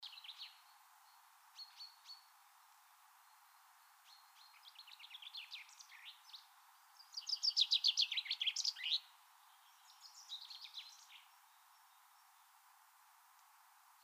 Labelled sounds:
Common Chaffinch (Fringilla coelebs)
- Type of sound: song
- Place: Kampina, Boxtel, Netherlands
- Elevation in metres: 7
- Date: 2011-03-05 11:45
- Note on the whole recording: several birds singing